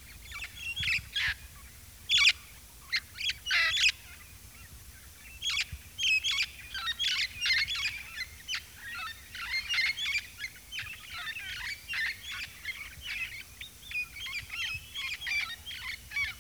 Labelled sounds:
Red-lored Amazon (Amazona autumnalis)
- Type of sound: call